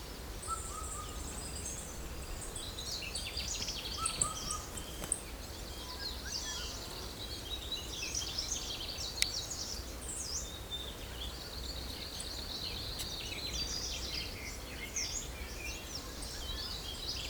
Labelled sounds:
Mugimaki Flycatcher (Ficedula mugimaki)
- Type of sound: song